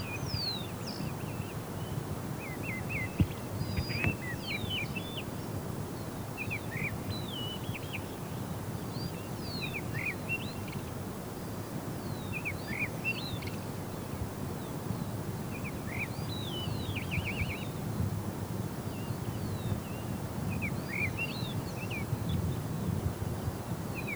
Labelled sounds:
Great Thrush (Turdus fuscater)
- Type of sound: song